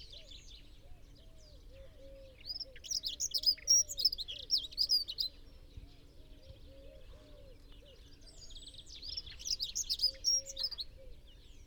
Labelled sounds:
Dunnock (Prunella modularis)
- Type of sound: song